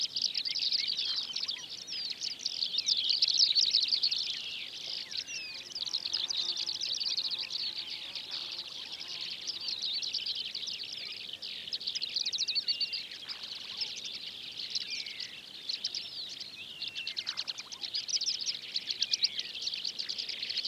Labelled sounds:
Black-bellied Sandgrouse (Pterocles orientalis)
- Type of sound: flight call
- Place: Campo de Belchite (near Codo), Zaragoza, Aragon, Spain
- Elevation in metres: 260
- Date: 2022-05-18 05:30